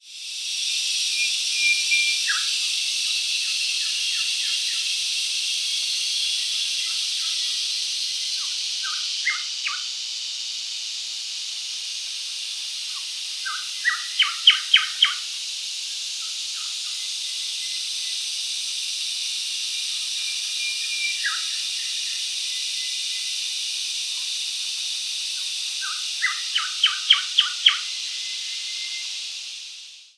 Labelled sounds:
Rusty-breasted Whistler (Pachycephala fulvotincta)
- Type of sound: song
- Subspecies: fulviventris
- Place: Katikutana Selatan, Kabupaten Sumba Tengah, Nusa Tenggara Timur, Indonesia
- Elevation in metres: 440
- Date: 2016-04-20 10:00